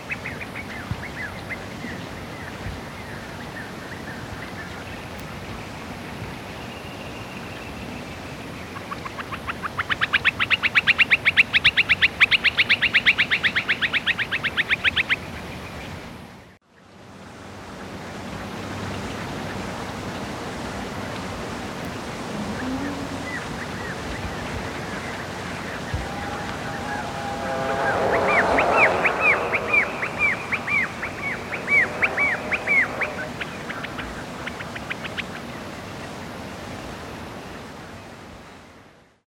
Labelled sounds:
Jameson's Snipe (Gallinago jamesoni)